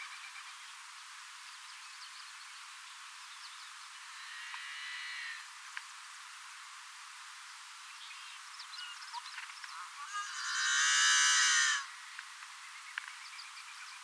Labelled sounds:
Yellow-headed Blackbird (Xanthocephalus xanthocephalus)